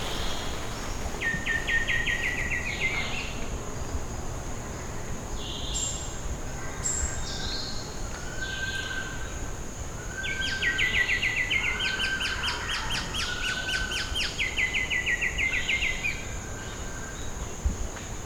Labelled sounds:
White-winged Becard (Pachyramphus polychopterus)
- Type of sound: song
- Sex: male
- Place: Iranduba, Amazonas, Brazil
- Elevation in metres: 20
- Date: 2016-07-24 07:30